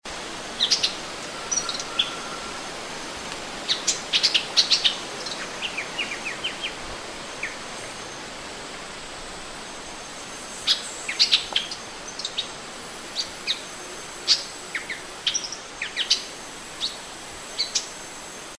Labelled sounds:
Golden Monarch (Carterornis chrysomela)
- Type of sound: song
- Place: Kiunga-Tabubil road, km 17, Western Province, Papua New Guinea
- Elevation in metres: 50
- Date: 2008-08-05 16:30